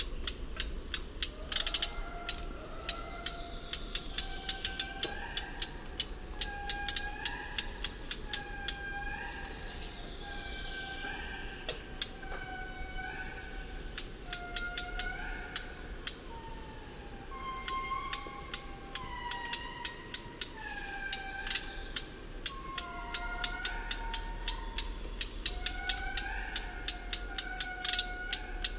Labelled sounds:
Malagasy Brush Warbler (Nesillas typica)
- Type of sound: call
- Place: Mantadia trail, Mantadia NP, Toamasina Prov., Madagascar
- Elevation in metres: 950
- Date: 2017-11-05 09:30